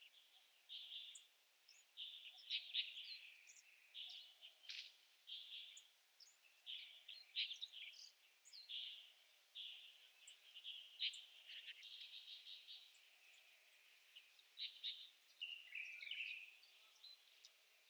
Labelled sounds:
Black-faced Bunting (Emberiza spodocephala)
- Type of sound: subsong